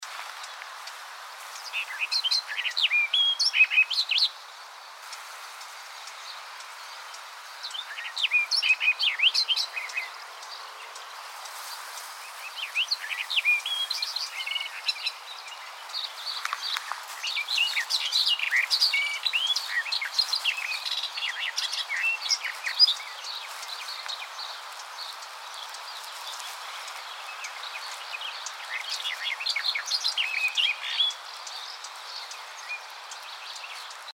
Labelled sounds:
Barred Warbler (Curruca nisoria)
- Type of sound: song
- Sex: male
- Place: Gąsierzyno, Powiat goleniowski, Zachodniopomorskie, Poland
- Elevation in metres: 0
- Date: 2022-05-12 08:30
- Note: 2 singing birds